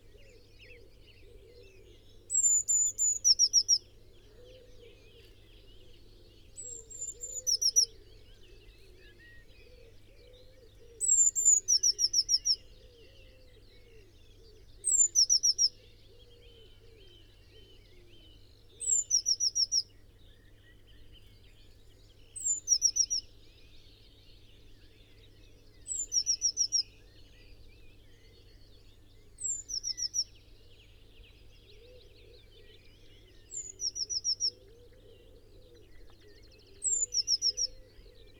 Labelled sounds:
Eurasian Blue Tit (Cyanistes caeruleus)